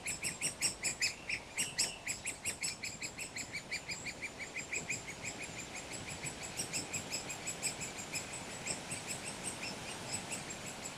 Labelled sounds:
Great Spotted Woodpecker (Dendrocopos major)